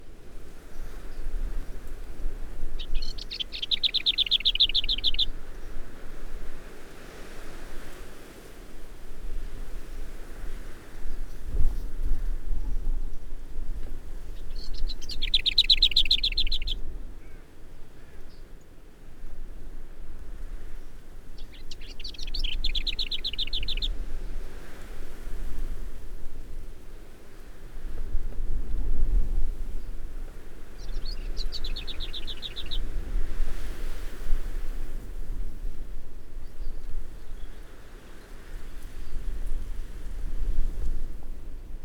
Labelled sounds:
Lesser Whitethroat (Curruca curruca)
- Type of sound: song
- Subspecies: curruca
- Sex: male
- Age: adult
- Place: Ryedale District, (near West Lutton), North Yorkshire, England, United Kingdom
- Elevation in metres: 90
- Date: 2020-05-24 08:08